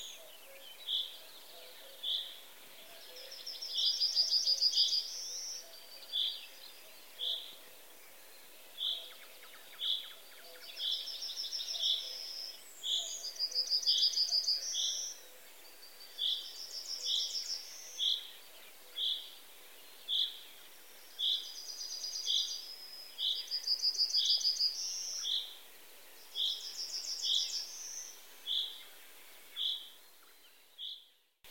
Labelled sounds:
Yellowhammer (Emberiza citrinella)
- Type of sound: song